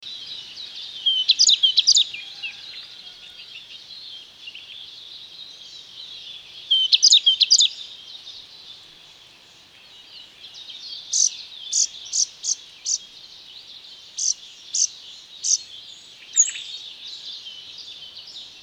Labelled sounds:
Cardinal Myzomela (Myzomela cardinalis)
- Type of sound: song
- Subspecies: lifuensis
- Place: We antenna road, Lifou, France
- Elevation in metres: 70
- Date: 2015-12-22 08:00
- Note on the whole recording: songs from a bird moving fairly high through dense humid forest on limestone karst